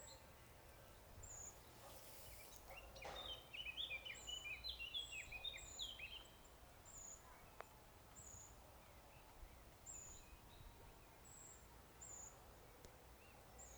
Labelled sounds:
Eurasian Treecreeper (Certhia familiaris)
- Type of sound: call
- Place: Sorgente del Cantaro, Rieti, Provincia di Rieti, Lazio, Italy
- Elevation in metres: 400
- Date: 2020-04-27 19:00
- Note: Near a canopy along a water spring. Ideas on the "friiit" sound? Edit: resolved as Certhia familiaris